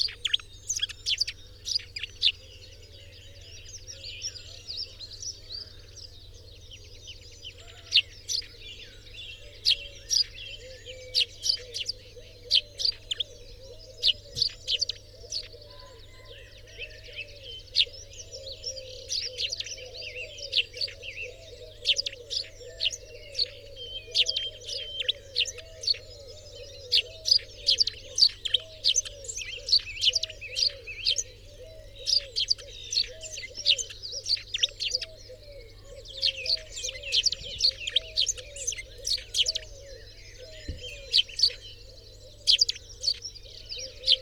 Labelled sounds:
Eurasian Tree Sparrow (Passer montanus)
- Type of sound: call